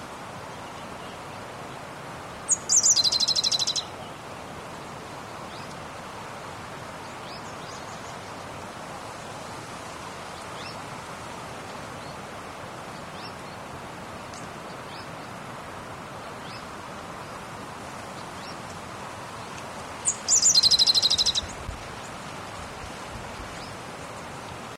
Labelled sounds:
Pale-headed Brushfinch (Atlapetes pallidiceps)
- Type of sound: song